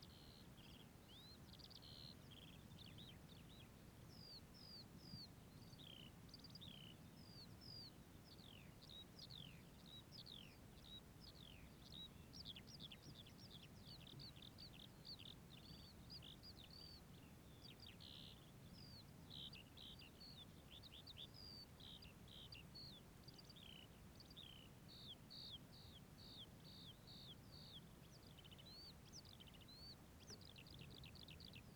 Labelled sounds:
Eurasian Skylark (Alauda arvensis)
- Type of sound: song